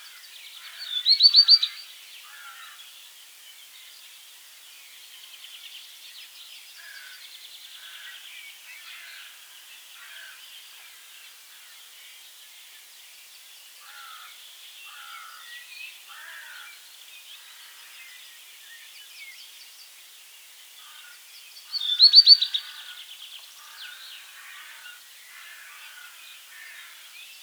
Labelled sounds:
Black Redstart (Phoenicurus ochruros)
- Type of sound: song